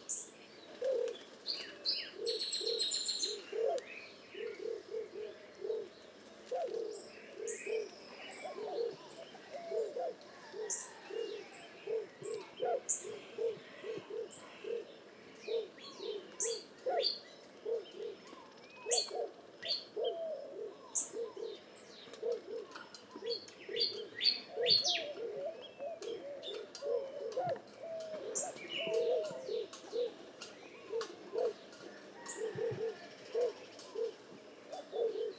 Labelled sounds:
Russet-crowned Motmot (Momotus mexicanus)